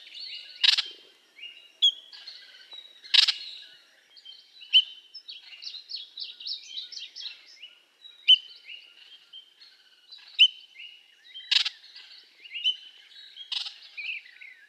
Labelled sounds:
Streak-backed Oriole (Icterus pustulatus)
- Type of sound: dawn song